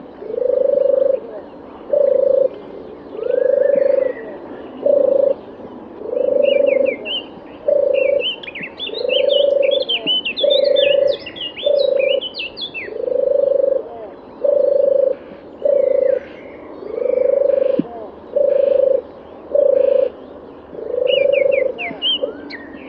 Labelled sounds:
European Turtle Dove (Streptopelia turtur)
- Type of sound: song
- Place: Saint-Michel-en-Brenne, Indre, Centre-Val de Loire, France
- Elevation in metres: 90
- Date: 2017-06-18 07:25